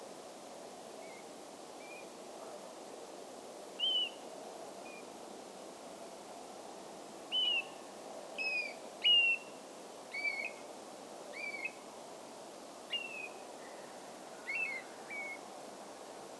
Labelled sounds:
European Golden Plover (Pluvialis apricaria)
- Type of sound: call, flight call, nocturnal flight call
- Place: Knott End-on-Sea, Fylde, Lancashire, England, United Kingdom
- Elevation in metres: 0
- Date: 2019-02-15 04:50